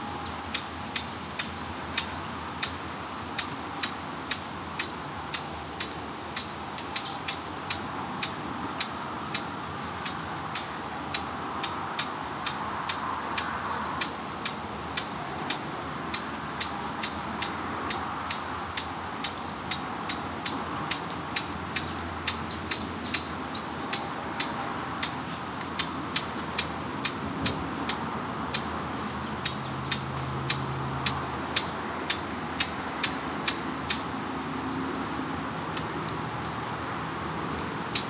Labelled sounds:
Eurasian Blackcap (Sylvia atricapilla)